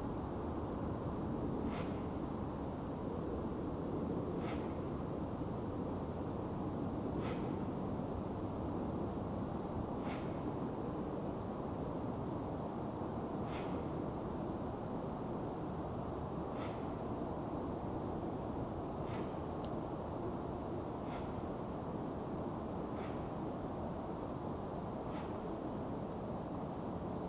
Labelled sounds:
Ural Owl (Strix uralensis)
- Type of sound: call